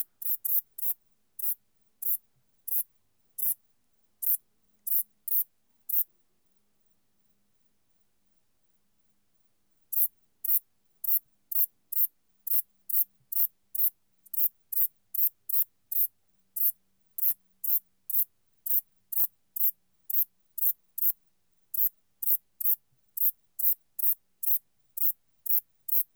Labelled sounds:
Ephippiger diurnus
- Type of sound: calling song